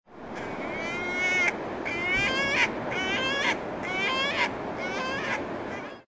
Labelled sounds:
Yellow-legged Gull (Larus michahellis)
- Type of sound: call
- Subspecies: atlantis
- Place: Montaña Clara, Lanzarote, Las Palmas, Canary Islands, Spain
- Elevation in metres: 200
- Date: 2020-01-11 06:00